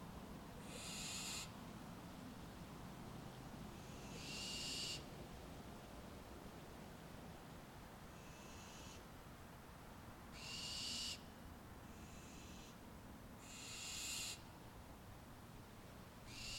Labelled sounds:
Western Barn Owl (Tyto alba)
- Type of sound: begging call